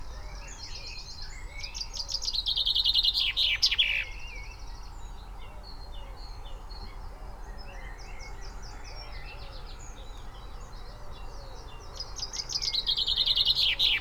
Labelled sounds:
Common Chaffinch (Fringilla coelebs)
- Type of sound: song
- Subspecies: coelebs
- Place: Ryedale District (near East Lutton), North Yorkshire, England, United Kingdom
- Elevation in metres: 80
- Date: 2019-04-17 06:13
- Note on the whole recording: Chaffinch song ... not filtered ... SASS ... background noise ... taken from extended recording